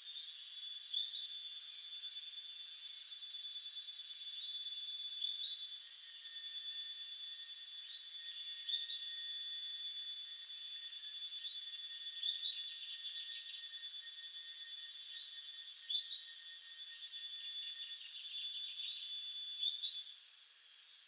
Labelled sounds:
Ochre-cheeked Spinetail (Synallaxis scutata)
- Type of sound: dawn song